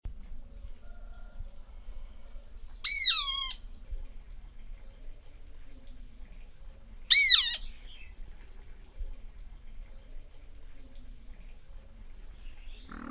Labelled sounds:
Blackish Rail (Pardirallus nigricans)
- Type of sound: call, song
- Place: Belo Oriente, Belo Oriente, Minas Gerais, Brazil
- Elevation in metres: 260
- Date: 2015-07-04 11:00